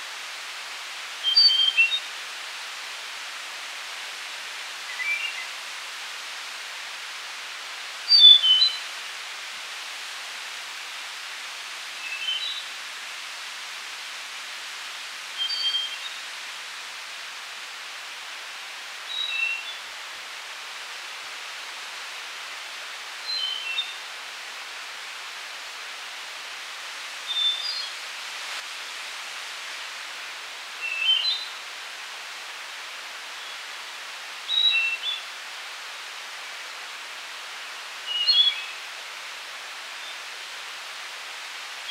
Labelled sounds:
Slaty-backed Nightingale-Thrush (Catharus fuscater)
- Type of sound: song